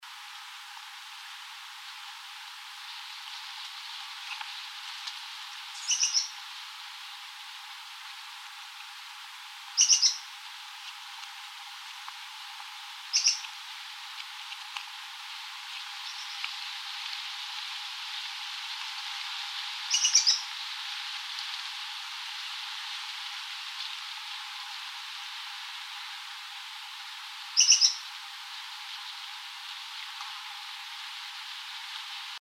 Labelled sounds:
Swallow-winged Puffbird (Chelidoptera tenebrosa)
- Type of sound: call
- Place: Ciudad Pérdida/ Puerto Santander, Amazonas, Colombia
- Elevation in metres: 320
- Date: 2022-02-18 11:00